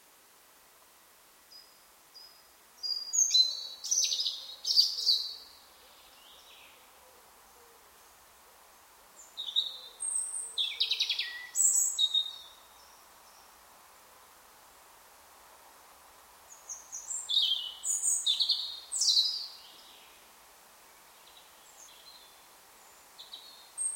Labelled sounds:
European Robin (Erithacus rubecula)
- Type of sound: song